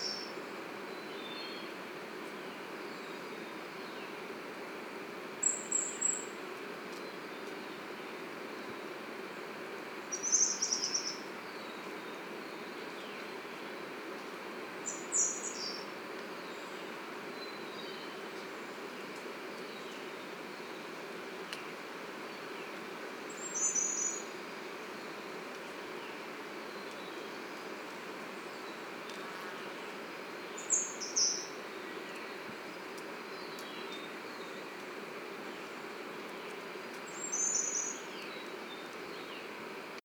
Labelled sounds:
Snowy-browed Flycatcher (Ficedula hyperythra)
- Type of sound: song